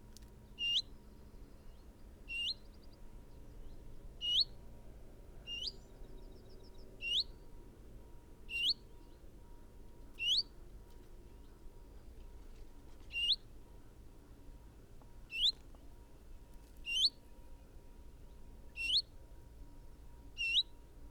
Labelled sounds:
Willow Warbler (Phylloscopus trochilus)
- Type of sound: call